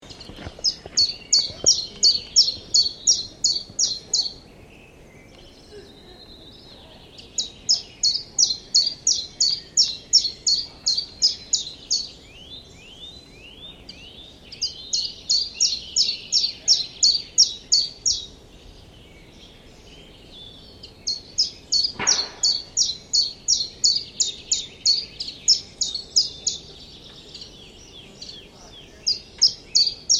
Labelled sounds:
Common Chiffchaff (Phylloscopus collybita)
- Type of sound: song
- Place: Mörkö, Södermanland, Sweden
- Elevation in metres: 0
- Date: 2016-05-05 07:00
- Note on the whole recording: SNR 48dB(ISO/ITU)